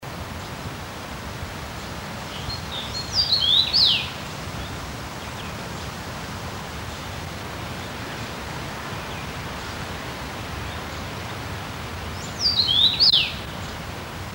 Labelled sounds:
Common Rosefinch (Carpodacus erythrinus)
- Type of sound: song
- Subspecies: erythrinus
- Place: Hallands Väderö, Sweden
- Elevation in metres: 10
- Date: 2009-05-30 11:20